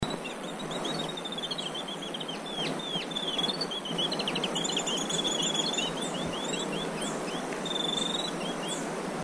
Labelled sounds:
Chestnut-crowned Becard (Pachyramphus castaneus)
- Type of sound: song
- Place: Parque Estadual do Jurupará, Miracatu, São Paulo, Brazil
- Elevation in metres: 440
- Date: 2011-03-22 08:30